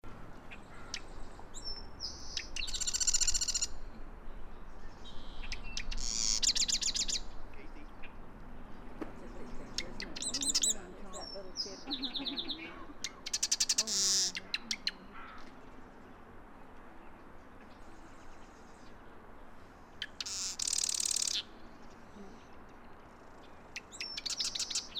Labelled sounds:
Marsh Wren (Cistothorus palustris)
- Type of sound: song
- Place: Swan Lake, Victoria, Vancouver Island, BC, Canada
- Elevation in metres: 25
- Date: 2013-04-14 10:58